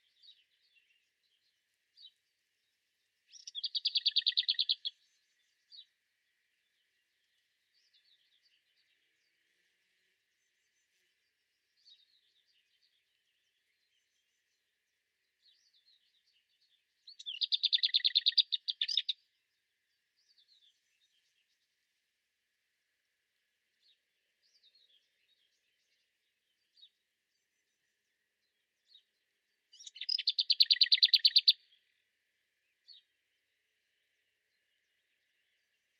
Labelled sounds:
Lesser Whitethroat (Curruca curruca)